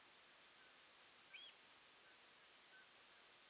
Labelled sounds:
Eurasian Oystercatcher (Haematopus ostralegus)
- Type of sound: nocturnal flight call
- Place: Hov, Uppsala, Uppsala län, Sweden
- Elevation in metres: 30
- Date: 2020-05-09 00:31